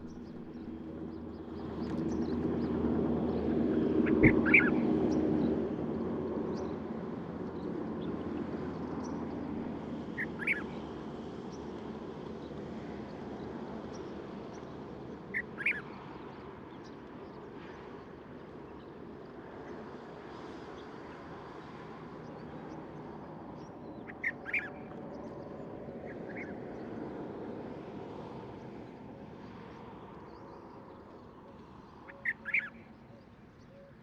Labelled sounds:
White-spectacled Bulbul (Pycnonotus xanthopygos)
- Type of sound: song
- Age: adult
- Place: Asimah, Fujairah, United Arab Emirates
- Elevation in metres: 550
- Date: 2023-01-30 09:00